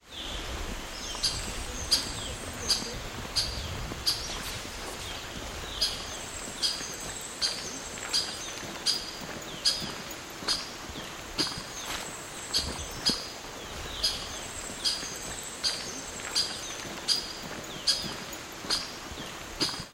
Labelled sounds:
Streaked Flycatcher (Myiodynastes maculatus)
- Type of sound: call
- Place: Altamira, Barinas, Venezuela
- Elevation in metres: 120